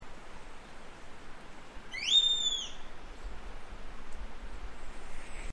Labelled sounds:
Dusky Piha (Lipaugus fuscocinereus)
- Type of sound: song
- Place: FUNDEGAR ('Rio Blanco'), Manizales, Caldas, Colombia
- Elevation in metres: 2600
- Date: 2011-02-02 09:00